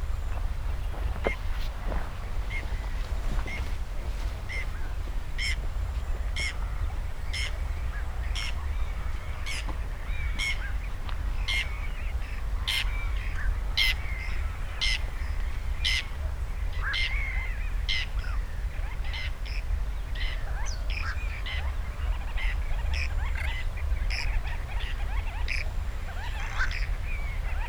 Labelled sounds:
Whiskered Tern (Chlidonias hybrida)
- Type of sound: flight call
- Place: Mas d'Agon, Camargue, France
- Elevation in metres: 0
- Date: 2023-07-24 08:30